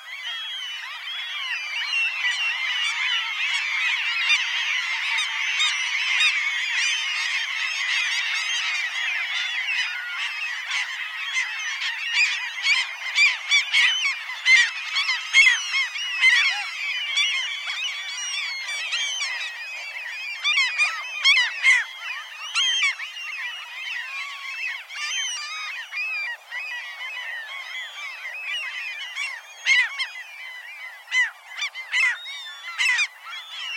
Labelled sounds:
Common Gull (Larus canus)